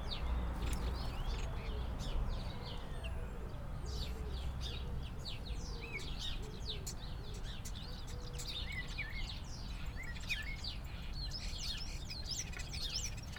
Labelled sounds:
Common Starling (Sturnus vulgaris)